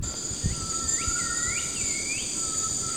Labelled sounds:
Northern Barred Woodcreeper (Dendrocolaptes sanctithomae)
- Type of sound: song
- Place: La Selva CR, Heredia 0 -, Costa Rica
- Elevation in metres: 200
- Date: 1991-12-25 08:00